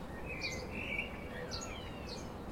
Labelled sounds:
Common Blackbird (Turdus merula)
- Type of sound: song
- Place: Tarragonès (near Cambrils), Tarragona, Catalunya, Spain
- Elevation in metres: -1960
- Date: 2020-06-12 07:30